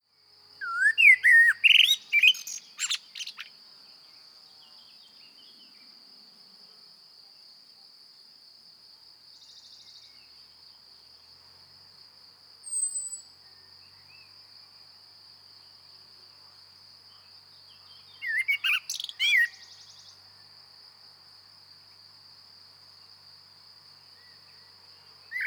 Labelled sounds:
Common Blackbird (Turdus merula)
- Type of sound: song
- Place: Tonnac, Tarn, Occitanie, France
- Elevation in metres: 500
- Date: 2017-05-14 11:55